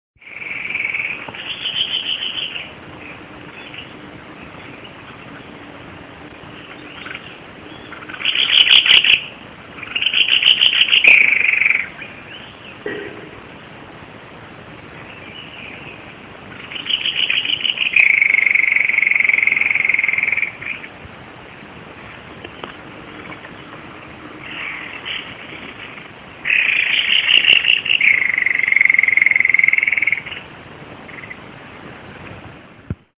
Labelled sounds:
White-bibbed Babbler (Stachyris thoracica)
- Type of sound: call
- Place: Ranu Tompe (Bromo Tengger Semeru National Park)_East Java, Indonesia
- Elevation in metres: 1725
- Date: 2013-10-10 06:30
- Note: The forest is quite pristine with dense canopy; the weather was sunny and location so close with Ranu Tompe (Tompe Lake)